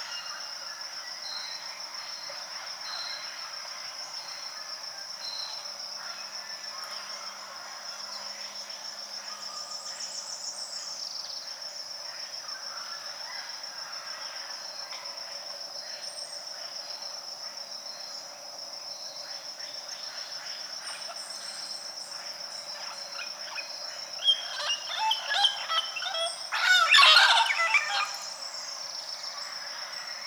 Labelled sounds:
Southern Mealy Amazon (Amazona farinosa)
- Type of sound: song